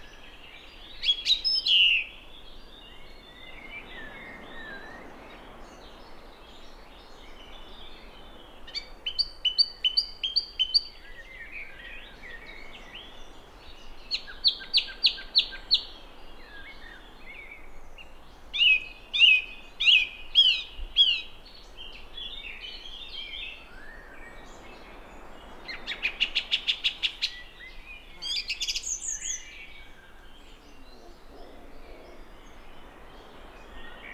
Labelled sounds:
Song Thrush (Turdus philomelos)
- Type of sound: song